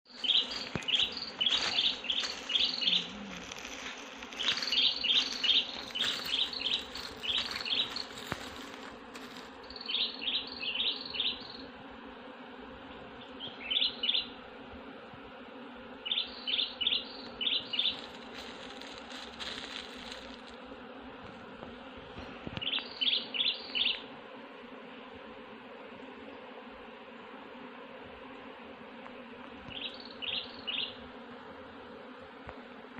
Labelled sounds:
Bar-throated Apalis (Apalis thoracica)
- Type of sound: song
- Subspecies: griseiceps
- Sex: female, male
- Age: adult
- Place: Loitokitok forest near the outward bound school, Kenya
- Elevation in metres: 1800
- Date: 2022-07-01 14:52
- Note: birds vocalising naturally after playback